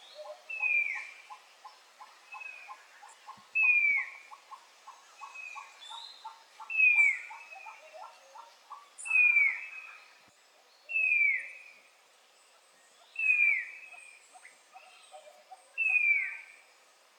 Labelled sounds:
Slaty-capped Shrike-Vireo (Vireolanius leucotis)
- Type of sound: song